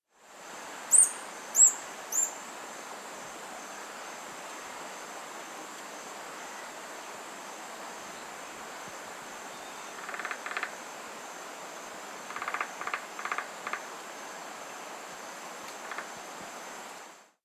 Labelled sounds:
Rufous-breasted Piculet (Picumnus rufiventris)
- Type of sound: song
- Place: Amazon Manu Lodge, Madre de Dios, Peru
- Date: 2009-07-23 10:00
- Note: ID certainty 100%. (Archiv. tape 543 side A track 175 seq. A)